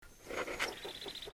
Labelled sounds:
European Crested Tit (Lophophanes cristatus)
- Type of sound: alarm call
- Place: Municipality of Cajetina (near Jablanica), Zlatiborski okrug, Serbia
- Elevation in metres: 1000
- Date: 2016-04-21 16:00